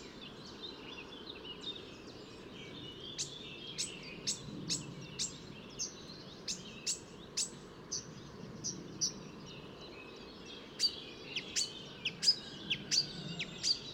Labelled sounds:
Marsh Warbler (Acrocephalus palustris)
- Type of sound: song